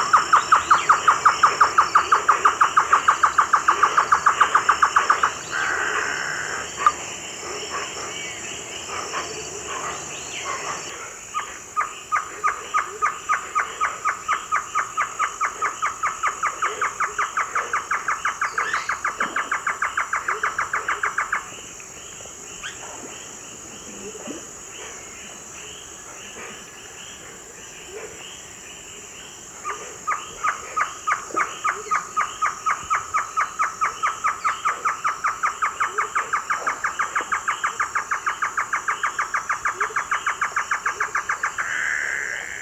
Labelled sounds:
Great Antshrike (Taraba major)
- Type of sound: song